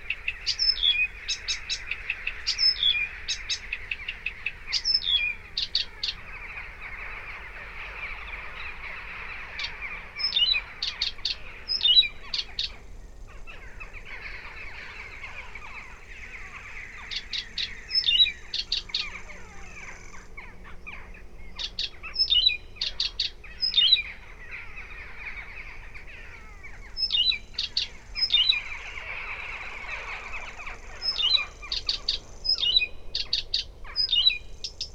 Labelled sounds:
Blyth's Reed Warbler (Acrocephalus dumetorum)
- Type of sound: song